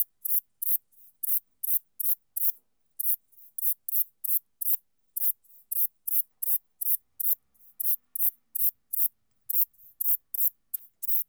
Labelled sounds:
Ephippiger diurnus
- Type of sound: calling song